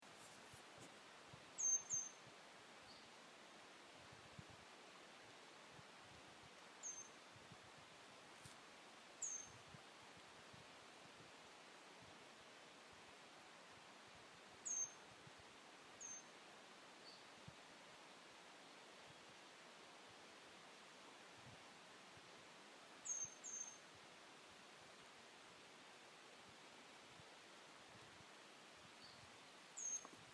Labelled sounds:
Brown Creeper (Certhia americana)
- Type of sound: call, song
- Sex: female, male
- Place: Columbine Campground vicinity, Nye County, Nevada, United States
- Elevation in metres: 2600
- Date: 2015-07-07 06:00
- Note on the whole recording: This is a pair of adults both carrying food and seemingly alarmed by my presence. Assuming they had nestlings nearby but I was unable to detect a nest or fledged birds. The birds in the recording issue both typical calls and a version of the song and are between 10 and 20ft from me in a stand of Aspens in a narrow riparian corridor in a canyon flanked by mountain mahogany on one side and pinyon-juniper on the other